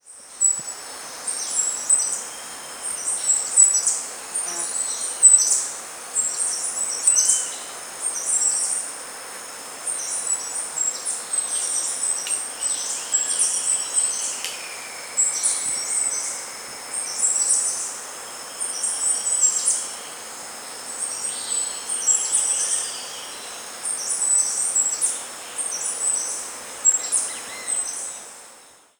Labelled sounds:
Bicolored Conebill (Conirostrum bicolor)
- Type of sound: song
- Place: La Poudrière, Cayenne, French Guiana
- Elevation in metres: 0
- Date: 2019-11-23 09:30